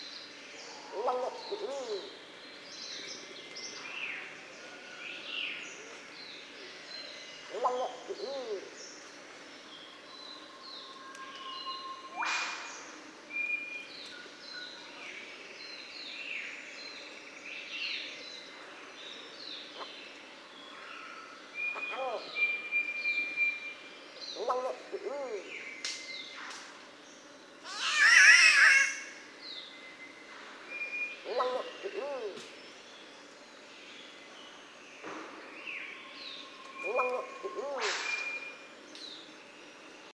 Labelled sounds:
Wompoo Fruit Dove (Ptilinopus magnificus)
- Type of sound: Song